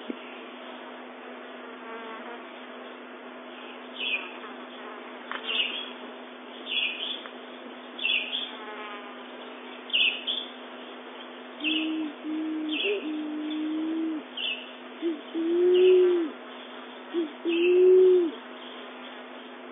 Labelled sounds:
Pink Pigeon (Nesoenas mayeri)
- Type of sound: song